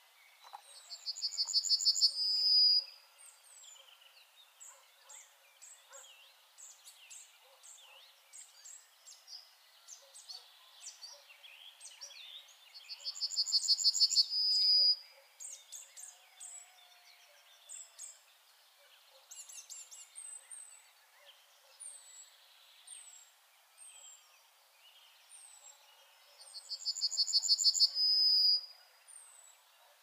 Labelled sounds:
Yellowhammer (Emberiza citrinella)
- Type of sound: song
- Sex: male
- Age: adult
- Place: Gmina Żytno (near Pukarzów), Radomsko County, Łódź Voivodeship, Poland
- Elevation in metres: 220
- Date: 2024-04-14 06:00
- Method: in the hand